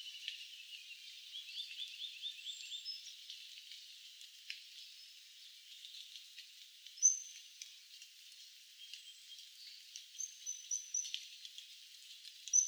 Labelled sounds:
Pacific-slope Flycatcher (Empidonax difficilis)